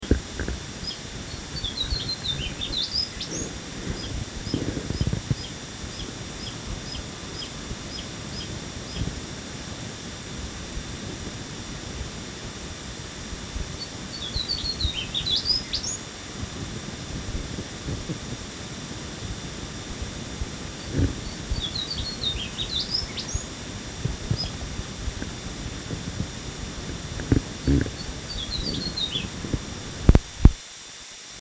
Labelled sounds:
Javan Tesia (Tesia superciliaris)
- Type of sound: song
- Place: Gede Pangrango National Park, West Java Province, Java, Indonesia
- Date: 1994-09-15